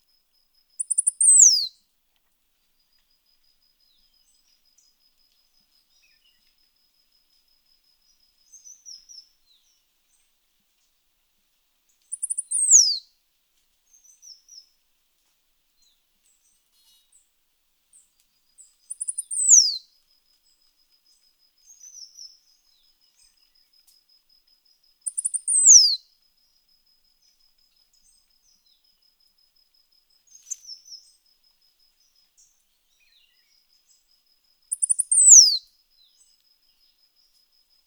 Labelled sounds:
Yellow-throated Tanager (Iridosornis analis)
- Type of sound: song